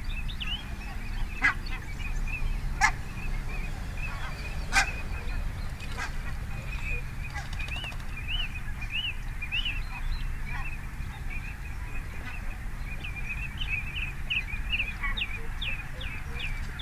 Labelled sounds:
Barnacle Goose (Branta leucopsis)